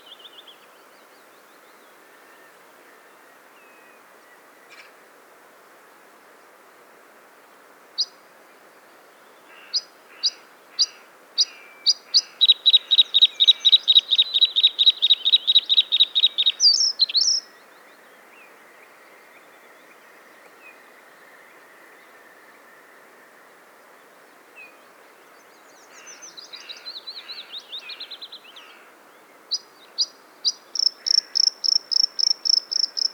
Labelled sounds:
Bluethroat (Luscinia svecica)
- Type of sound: song